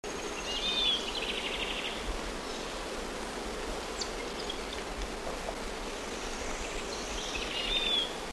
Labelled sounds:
Golden-rumped Euphonia (Chlorophonia cyanocephala)
- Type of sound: call
- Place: Calilegua NP, Jujuy, Argentina
- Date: 1997-09-30
- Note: Also a partial song in between